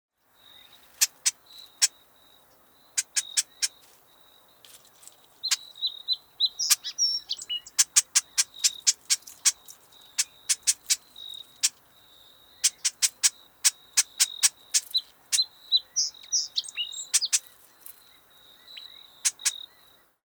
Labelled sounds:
Marsh Wren (Cistothorus palustris)
- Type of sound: call
- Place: Otay Lakes, San Diego Co., California, United States
- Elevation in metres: 140
- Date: 2020-08-14 06:57